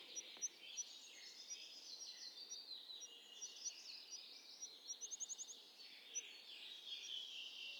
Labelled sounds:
Tree Pipit (Anthus trivialis)
- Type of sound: call
- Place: Stora Holmsjön, Borlänge, Sweden
- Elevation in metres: 110
- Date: 2020-05-09 06:03
- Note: Quiet calls from a bird low in a marsh forest